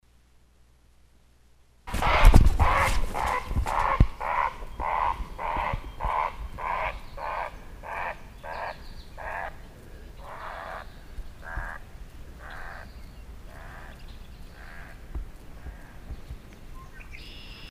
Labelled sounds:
Great Blue Heron (Ardea herodias)
- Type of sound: alarm call
- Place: Watts Flats Wildlife Management Area, New York (near Ashville), Chautauqua County, New York, United States
- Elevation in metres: 440
- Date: 2017-06-24 08:30
- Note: The bird was accidently flushed as I emerged from the forest near a large beaver pond. It startled both the bird and me. You can hear the bird calling as it flies away